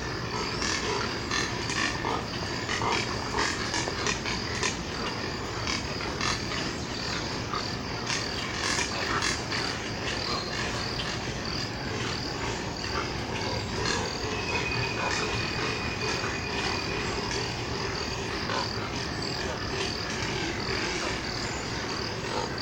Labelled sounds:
Neotropic Cormorant (Nannopterum brasilianum)
- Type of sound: song